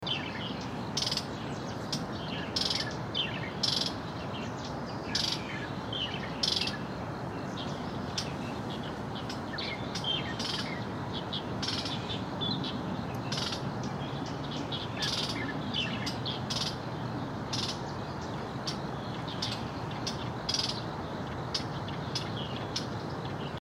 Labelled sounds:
Oriental Reed Warbler (Acrocephalus orientalis)
- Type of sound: call
- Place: Olympic Park, Beijing, China
- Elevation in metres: 40
- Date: 2022-09-22 06:30
- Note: Sony A10 + omni mics